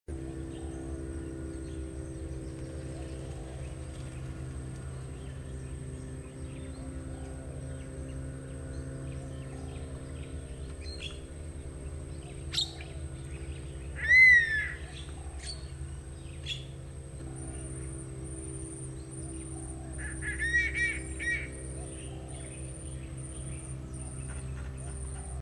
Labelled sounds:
Crested Serpent Eagle (Spilornis cheela)
- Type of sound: call
- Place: Sekinchan, Selangor, Malaysia
- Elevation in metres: 10
- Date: 2020-12-06 10:30